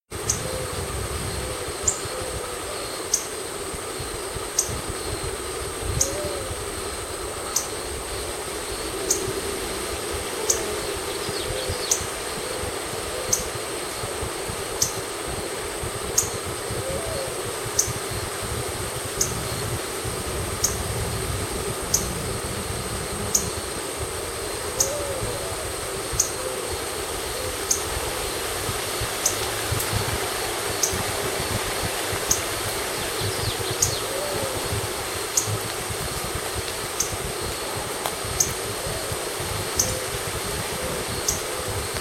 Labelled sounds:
Indigo Bunting (Passerina cyanea)
- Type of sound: call
- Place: Palo Verde Ecological Reserve, Blythe, Riverside County, California, United States
- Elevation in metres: 90
- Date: 2015-08-06 06:30